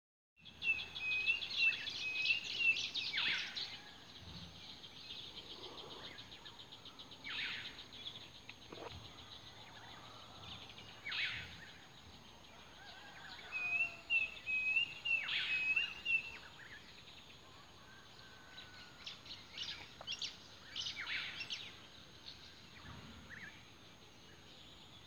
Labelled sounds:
Klaas's Cuckoo (Chrysococcyx klaas)
- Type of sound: song
- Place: Budalangi, Busia County, Kenya
- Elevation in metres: 1100
- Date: 2020-03-03 07:00